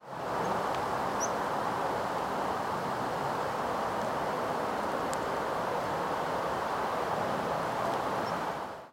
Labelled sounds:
Black Redstart (Phoenicurus ochruros)
- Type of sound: flight call, nocturnal flight call
- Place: Arrondissement Halle-Vilvoorde (near Linkebeek), Vlaams-Brabant, Vlaams Gewest, Belgium
- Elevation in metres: 40
- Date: 2023-03-30 01:30